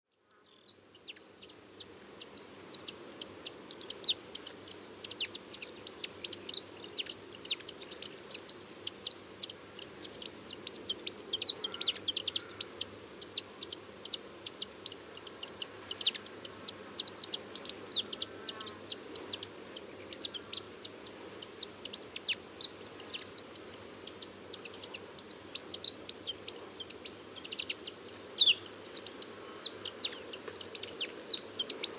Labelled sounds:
Yellow-rumped Thornbill (Acanthiza chrysorrhoa)
- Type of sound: call, song
- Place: Cape Portland, Dorset Council, Tasmania, Australia
- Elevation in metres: 20
- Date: 2019-10-09 12:00
- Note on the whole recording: Two individuals calling and foraging, giving occasional burst of song in between short single-noted calls